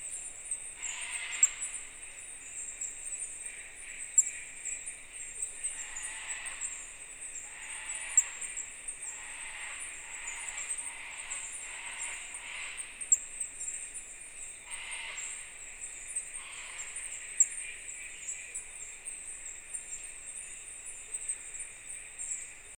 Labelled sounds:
Sulphur-crested Cockatoo (Cacatua galerita)
- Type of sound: call